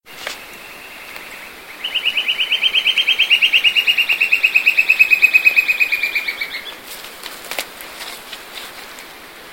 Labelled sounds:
Black-banded Woodcreeper (Dendrocolaptes picumnus)
- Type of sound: call
- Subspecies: costaricensis
- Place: Reserva Forestal De Fortuna, Gualaca, Chiriqui, Panama
- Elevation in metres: 1900
- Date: 2013-04-01 09:00
- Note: Bird was seen following army ants. Other species seen there were: Slaty-backed Nightingale-Thrush, Grey-breasted Wood-Wren, Sooty-faced Finch